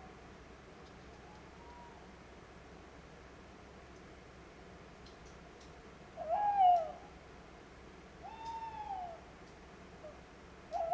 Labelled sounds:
Tawny Owl (Strix aluco)
- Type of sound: song